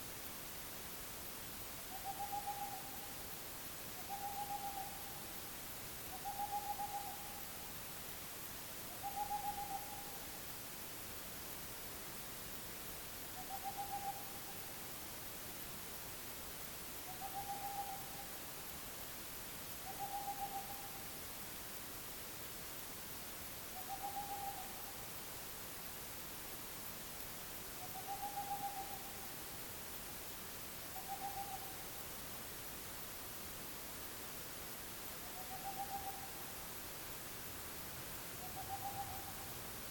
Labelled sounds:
Boreal Owl (Aegolius funereus)
- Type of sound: song